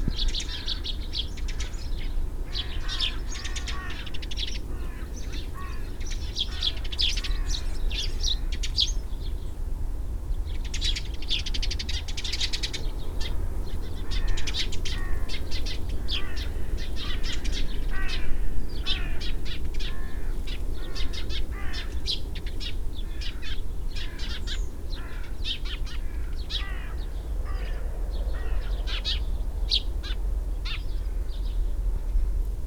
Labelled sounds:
Eurasian Tree Sparrow (Passer montanus)
- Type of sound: call